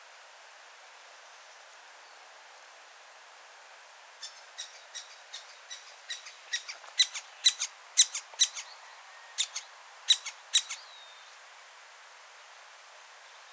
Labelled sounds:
Golden-cheeked Woodpecker (Melanerpes chrysogenys)
- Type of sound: call
- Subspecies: flavinuchus
- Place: Tacámbaro, Michoacán, Mexico
- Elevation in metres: 1500
- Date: 2020-07-11 07:30